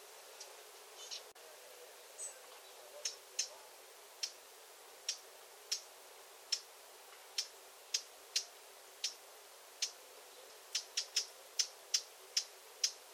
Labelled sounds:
Eurasian Blackcap (Sylvia atricapilla)
- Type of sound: call